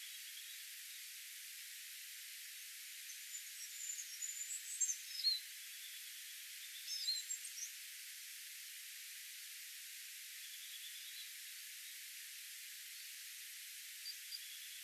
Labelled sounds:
Goldcrest (Regulus regulus)
- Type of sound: song